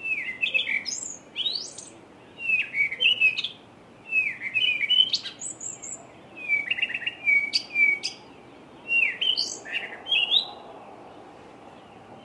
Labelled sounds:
Cape Robin-Chat (Cossypha caffra)
- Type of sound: song